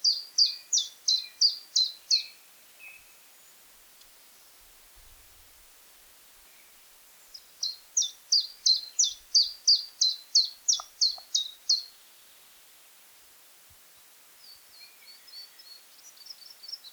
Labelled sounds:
Common Chiffchaff (Phylloscopus collybita)
- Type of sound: call